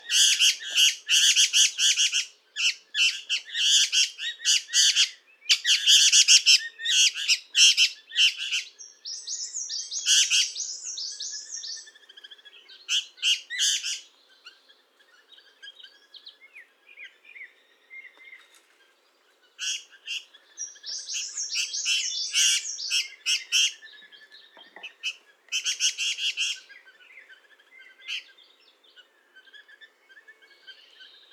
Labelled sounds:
Chinese Babax (Pterorhinus lanceolatus)
- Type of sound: call
- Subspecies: lanceolatus
- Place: Hu Ping Shan NNR, Hunan province, China
- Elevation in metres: 1790
- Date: 2017-05-31 09:00
- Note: Birds appeared agitated. Evergreen broadleaf secondary woodland with light to moderate understorey. Normalised, 8dB NR, 12dB HP 500Hz